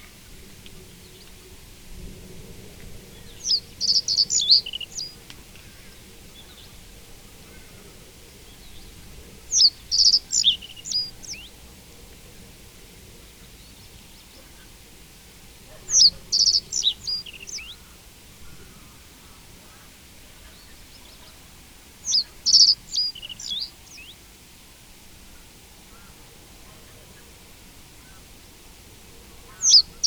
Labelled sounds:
Common Reed Bunting (Emberiza schoeniclus)
- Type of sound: song